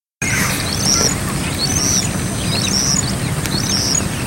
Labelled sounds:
Bengal Bush Lark (Mirafra assamica)
- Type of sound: flight call
- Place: Ledo Railway Station (near Ledo), Tinsukia, Arunachal Pradesh, India
- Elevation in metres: 150
- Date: 2013-10-29 07:30